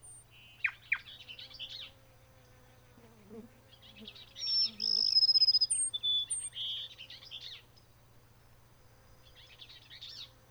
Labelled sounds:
Cassin's Sparrow (Peucaea cassinii)
- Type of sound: song